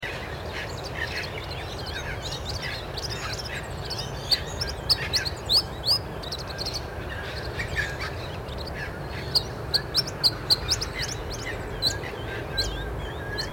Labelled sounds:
Eastern Spinebill (Acanthorhynchus tenuirostris)
- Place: Parkville, Victoria, Australia
- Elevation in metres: 10
- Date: 2021-08-19 09:00